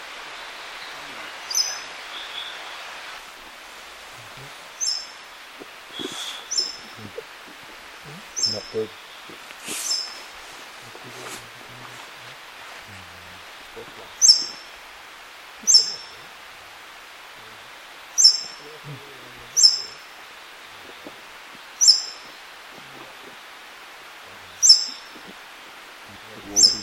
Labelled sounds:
Purple-bearded Bee-eater (Meropogon forsteni)
- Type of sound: call
- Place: Lore Lindu National Park, Sulawesi, Indonesia
- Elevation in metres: 1900
- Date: 2014-09-10 10:30